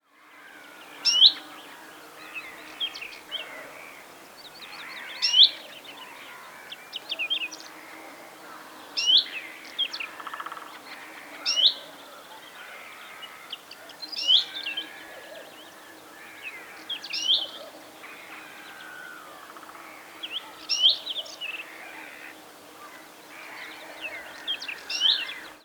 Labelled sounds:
European Greenfinch (Chloris chloris)
- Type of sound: alarm call
- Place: Säräisniemi, Vaala, Kainuu, Finland
- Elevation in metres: 130
- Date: 2022-05-24 04:50